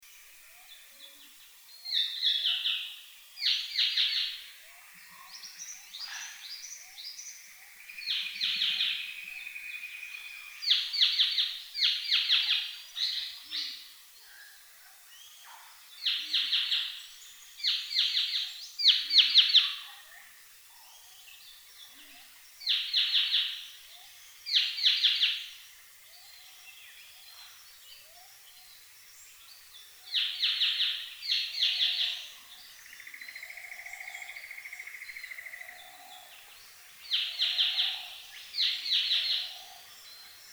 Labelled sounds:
Rufous Scrubbird (Atrichornis rufescens)
- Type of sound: song
- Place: Upper Horseshoe Creek, Kyogle Council, New South Wales, Australia
- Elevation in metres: 1000
- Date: 2019-12-15 06:00